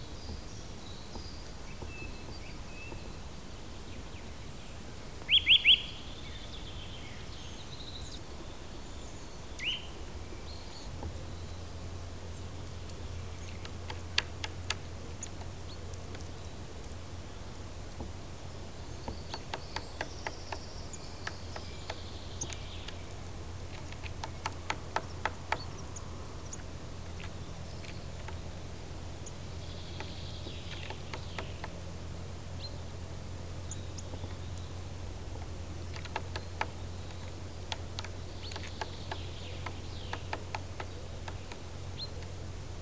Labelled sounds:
Eurasian Nuthatch (Sitta europaea)
- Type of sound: song